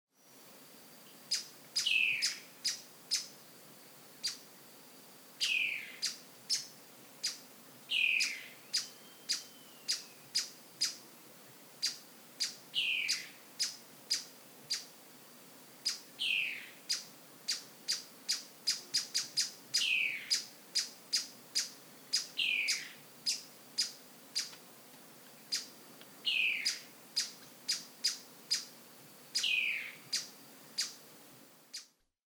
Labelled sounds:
Saw-billed Hermit (Ramphodon naevius)
- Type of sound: song
- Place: Ubatuba, SP. Folha Seca, Brazil
- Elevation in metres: 10
- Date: 2011-07-16 11:00